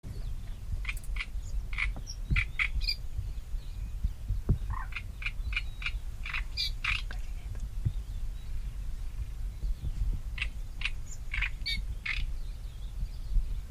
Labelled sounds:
Great Reed Warbler (Acrocephalus arundinaceus)
- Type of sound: song
- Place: dehesa de abajo, puebla del río, sevilla, andalucía, Spain
- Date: 2014-06-25